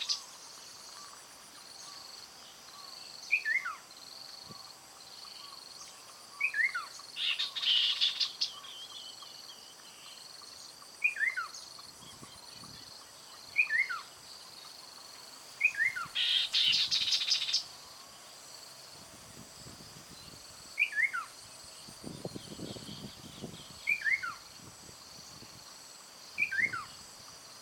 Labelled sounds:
Chestnut-capped Babbler (Timalia pileata)